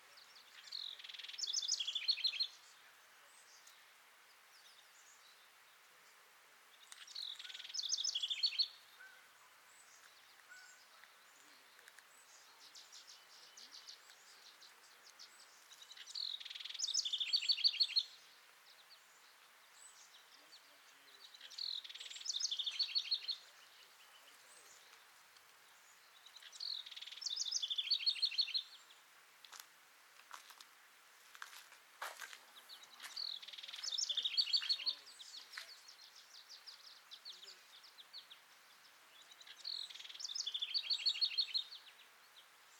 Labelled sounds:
House Wren (Troglodytes aedon)
- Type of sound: song
- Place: Morey Wildlife Reserve, Loveland, Larimer County, Colorado, United States
- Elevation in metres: 1500
- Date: 2017-05-28 19:00
- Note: Recording high-pass filtered, spliced to remove interference